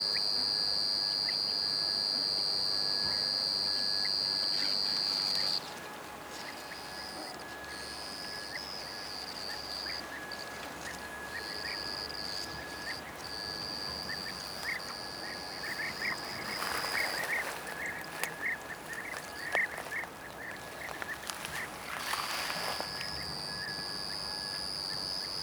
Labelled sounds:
Striped Marsh-cricket (Pteronemobius lineolatus)
- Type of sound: calling song
- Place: (Extremadura - Cáceres); 2 km W of Miajadas, 2016-07-01 loc 1, Spain
- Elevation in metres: 285
- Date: 2016-07-01 13:13